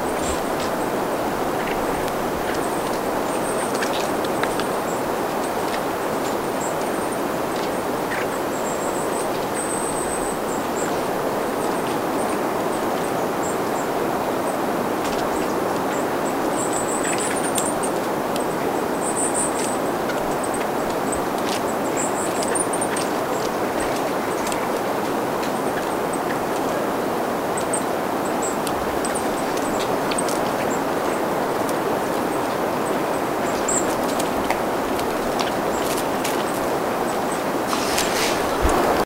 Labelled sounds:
Yellow-browed Tit (Sylviparus modestus)
- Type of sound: call